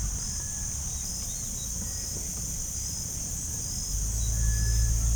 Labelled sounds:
Cinereous Tinamou (Crypturellus cinereus)
- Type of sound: song
- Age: adult
- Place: Estreito, Maranhão Fazenda Monte pio, Brazil
- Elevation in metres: 240
- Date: 2023-07-08 18:13
- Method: in the hand